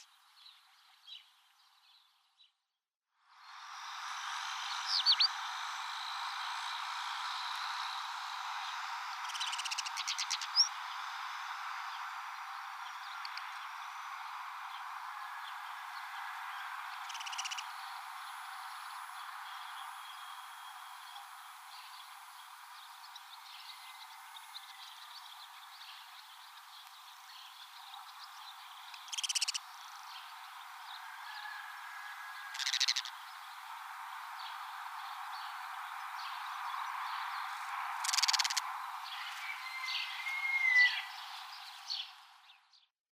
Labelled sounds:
Black Redstart (Phoenicurus ochruros)